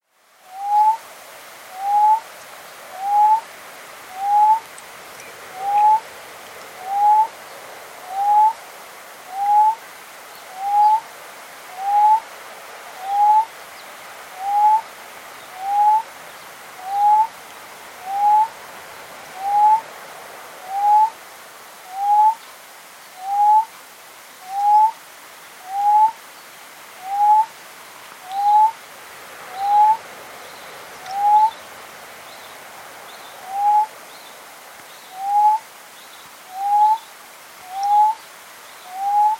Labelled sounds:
Red-chested Flufftail (Sarothrura rufa)
- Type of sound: song
- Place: Port Alfred, Eastern Cape, South Africa
- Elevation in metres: 0
- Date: 2021-08-22 16:01
- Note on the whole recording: Calling from within dense reeds alongside a blind stream